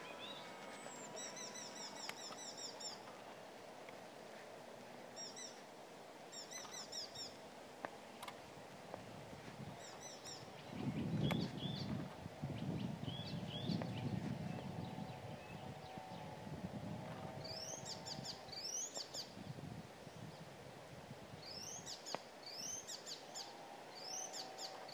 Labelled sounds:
Blyth's Reed Warbler (Acrocephalus dumetorum)
- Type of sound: song
- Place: Värska, Setomaa vald, Võru maakond, Estonia
- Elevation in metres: 30
- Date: 2018-05-27 14:00